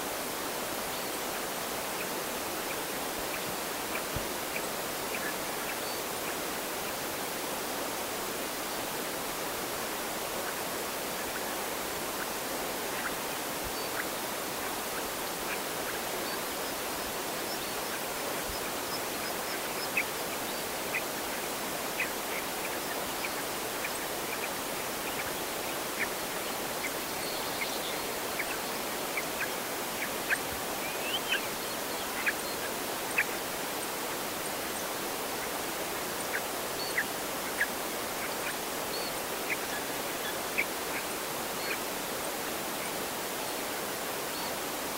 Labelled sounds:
Silvery Grebe (Podiceps occipitalis)
- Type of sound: call
- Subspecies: juninensis
- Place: Huancar, Abra Pampa, Jujuy, Argentina
- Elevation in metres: 3200
- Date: 2009-03-12
- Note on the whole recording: Several birds with young on this small lake, recorded from distance